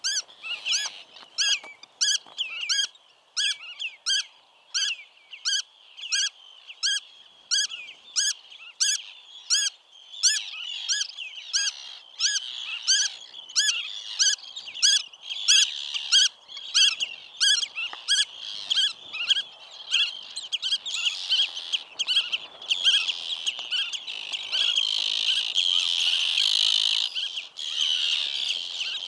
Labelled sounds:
Black-tailed Godwit (Limosa limosa)
- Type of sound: call
- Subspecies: islandica
- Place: Rif, Iceland
- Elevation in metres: 10
- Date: 2018-07-17 18:00